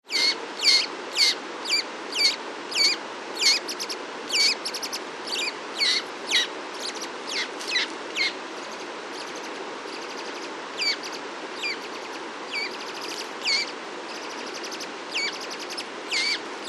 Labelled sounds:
New Caledonian Cuckooshrike (Edolisoma anale)
- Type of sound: begging call
- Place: Parc Provincial de La Riviere bleue, New Caledonia, France
- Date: 2009-07-02
- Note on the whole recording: begging juvenils